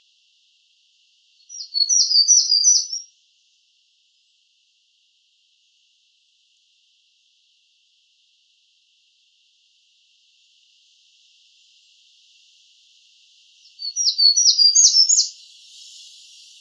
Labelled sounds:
Hermit Warbler (Setophaga occidentalis)
- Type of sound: song
- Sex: male
- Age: adult
- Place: Coos Bay, Coos County, Oregon, United States
- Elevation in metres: 160
- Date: 2021-05-11 13:38
- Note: Recorded with Samsung S20 using RecForge II app. Edited with Raven Lite and Audacity software